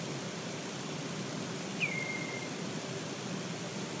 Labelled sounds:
Common Redshank (Tringa totanus)
- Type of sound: nocturnal flight call
- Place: Home, Highland Council, Scotland, United Kingdom
- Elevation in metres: 70
- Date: 2020-04-26 01:30